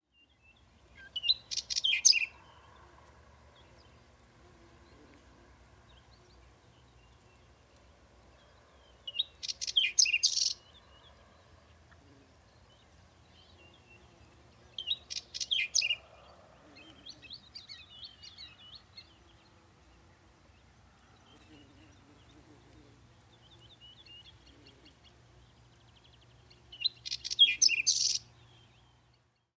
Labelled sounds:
Whinchat (Saxicola rubetra)
- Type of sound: song
- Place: Djäkneböle, Umeå, Västerbottens län, Sweden
- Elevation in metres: 40
- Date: 2023-05-19 06:00